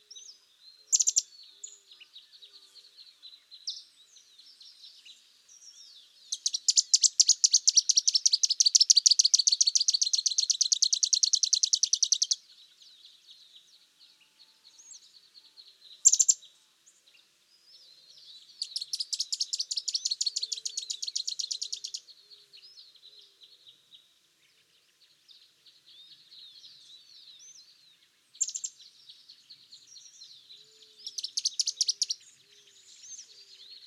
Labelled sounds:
White-bellied Tyrannulet (Serpophaga munda)
- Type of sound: song